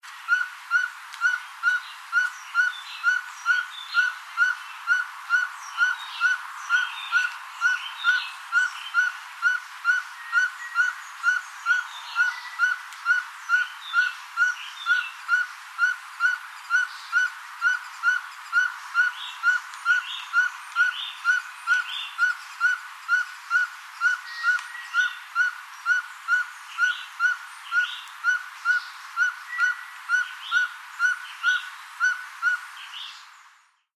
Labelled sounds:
Cloud-forest Pygmy Owl (Glaucidium nubicola)
- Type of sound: song
- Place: Paz de las Aves, Pichincha, Ecuador
- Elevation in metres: 1800
- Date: 2014-12-01 07:30